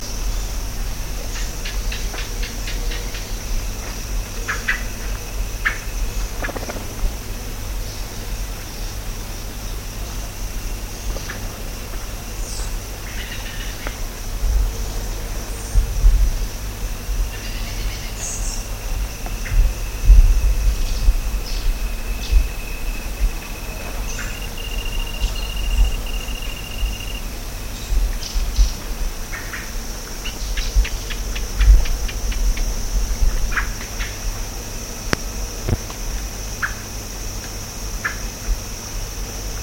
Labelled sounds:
Island Thrush (Turdus poliocephalus)
- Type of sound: call
- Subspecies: erythropleurus
- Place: Christmas Island, Australia
- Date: 1999-05-13
- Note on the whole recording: Previously published on AVoCet as AV5700. Certainty: 100%. ID determined by: not specifically indicated; recordist normally sees birds recorded and indicates if any question. GPS: GeoHack